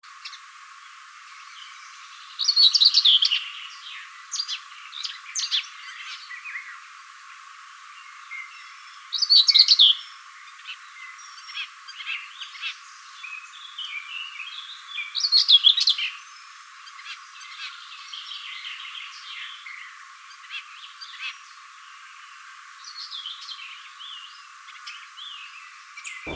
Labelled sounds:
Common Whitethroat (Curruca communis)
- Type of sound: song
- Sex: male
- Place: Cheboksary, gorod Cheboksary, Республика Чувашская - Чувашия, Russian Federation
- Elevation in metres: 190
- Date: 2014-06-02 12:00